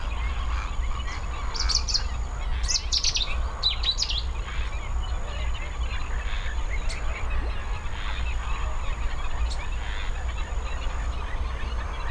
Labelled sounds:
Cetti's Warbler (Cettia cetti)
- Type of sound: call, song
- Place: Mas d'Agon, Camargue, France
- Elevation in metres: 0
- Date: 2023-07-14 10:30